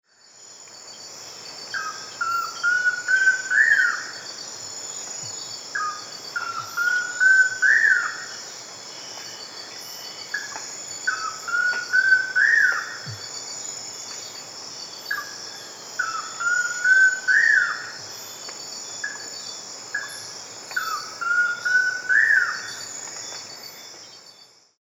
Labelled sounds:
Choco Poorwill (Nyctiphrynus rosenbergi)
- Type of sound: song
- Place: Esmeraldas: Playa de Oro, foothill zone ca. 7 km E of village, Río Santiago, Ecuador
- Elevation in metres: 120
- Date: 1997-06-09